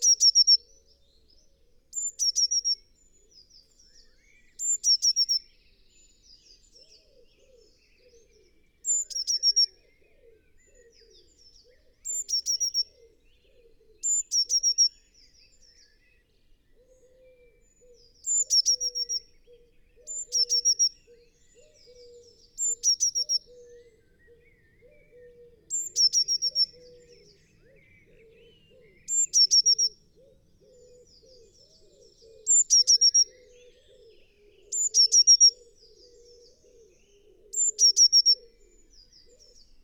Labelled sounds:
Eurasian Blue Tit (Cyanistes caeruleus)
- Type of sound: song